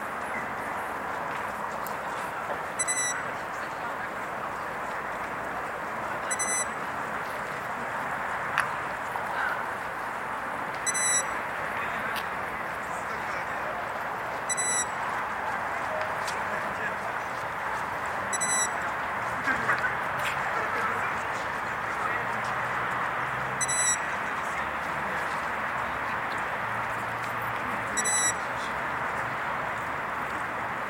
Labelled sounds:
Long-eared Owl (Asio otus)
- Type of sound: call
- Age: juvenile
- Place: Park Jordana, Kraków, małopolskie, Poland
- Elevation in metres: 200
- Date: 2015-04-26 20:30
- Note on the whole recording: 2 juveniles calling from other trees. Recording non modified